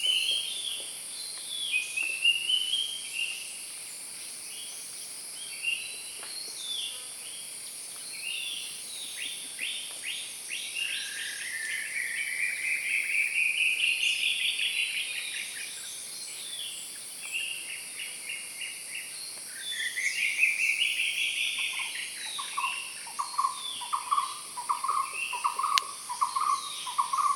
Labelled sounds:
Square-tailed Drongo-Cuckoo (Surniculus lugubris)
- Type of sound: call, song
- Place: Bishop trail area. Fraser's Hill (Bukit Fraser), Pahang, Malaysia
- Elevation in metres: 1300
- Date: 2017-05-10 09:00
- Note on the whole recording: First call type in beginning, second at 0:11, 0:20, 0:36, 0:55